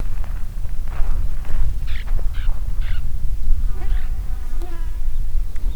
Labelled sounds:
Stark's Lark (Spizocorys starki)
- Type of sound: call
- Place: Baia Farta, Baía Farta, Benguela, Angola
- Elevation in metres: 380
- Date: 2021-09-08 09:50